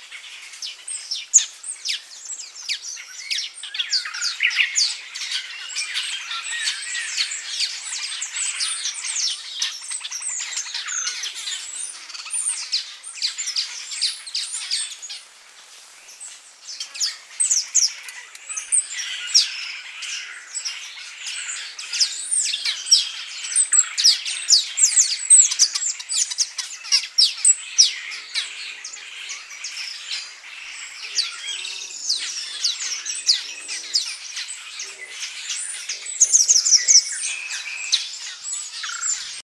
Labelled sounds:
Lesser Masked Weaver (Ploceus intermedius)
- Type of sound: call
- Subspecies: cabanisii
- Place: Liwonde NP opposite Mvuu camp, Balaka, Southern Region, Malawi
- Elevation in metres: 480
- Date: 2015-12-06 15:06